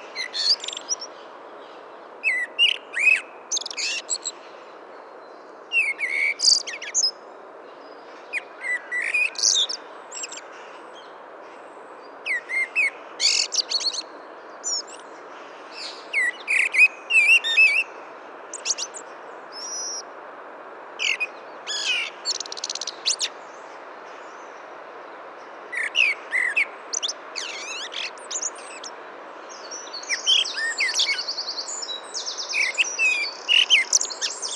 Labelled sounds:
Common Blackbird (Turdus merula)
- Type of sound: song